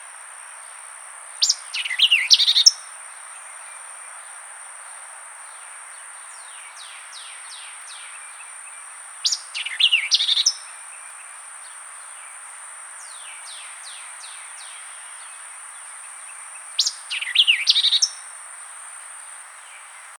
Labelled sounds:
White-eyed Vireo (Vireo griseus)
- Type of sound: song